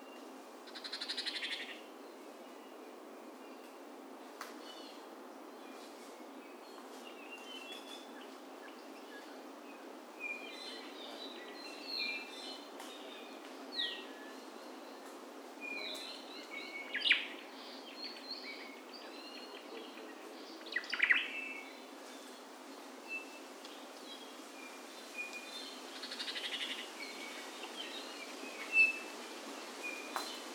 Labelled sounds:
Omao (Myadestes obscurus)